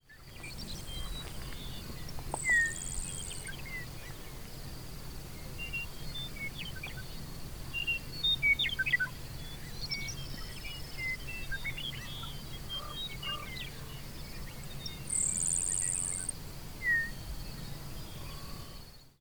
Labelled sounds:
Grasshopper Sparrow (Ammodramus savannarum)
- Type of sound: song
- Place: Campo, Baca County, Colorado, United States
- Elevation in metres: 1400
- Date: 0016-06-10 06:10
- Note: Singing near the ground from a beautiful short grass prairie during my Breeding Bird Survey